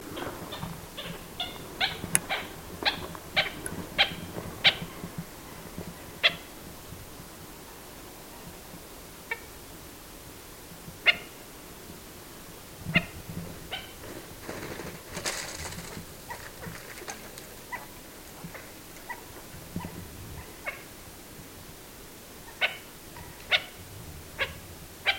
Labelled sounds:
Western Screech Owl (Megascops kennicottii)
- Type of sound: alarm call
- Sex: female, male
- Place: Gabrielino Trail near Red Box Gap, San Gabriel Montains, Los Angeles County, California, United States
- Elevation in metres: 1400
- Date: 2017-06-19 20:37
- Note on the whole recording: "Barking" calls by female and male western screech owls. Spontaneous vocalizations. One of the birds approached me while there was still light and I saw it at a distance of about 5 meters. It was silent while I watched it but it seems likely that this was one of the owls that vocalized on this recording. I also heard begging calls in this area, so perhaps that's why the adults were making alarm calls. However, the begging calls sound different from fledgling western screech owl sounds I've heard numerous times previously so I'm not sure if they were from the same species because I never saw the bird making them. Habitat: north-facing slope with canyon live oak, Califorinia bay, and bigcone Douglas-fir. Close to the edge of chaparral. There was a trickle of water in the draw. Equipment: Sony PCM-M10 recorder, Sennheiser ME62 microphone, and a Telinga 22 inch parabola. Edits: trimmed at both ends and normalized to -3 dB